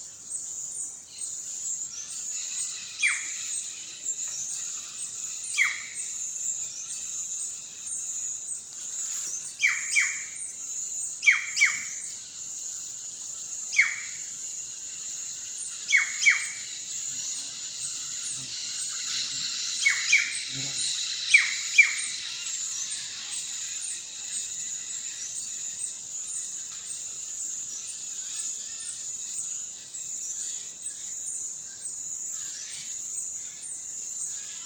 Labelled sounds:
Black-chested Jay (Cyanocorax affinis)
- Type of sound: song